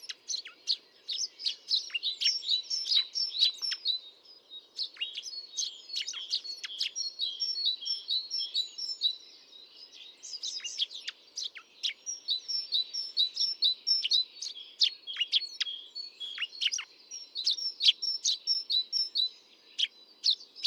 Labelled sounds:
Eurasian Tree Sparrow (Passer montanus)
- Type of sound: song